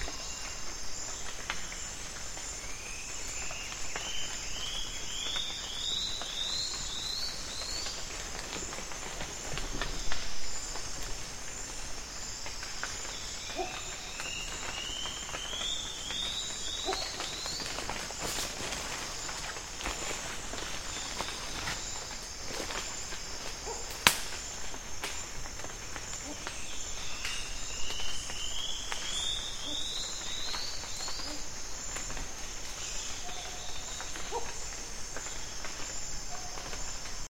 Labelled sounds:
Crimson Fruitcrow (Haematoderus militaris)
- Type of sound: call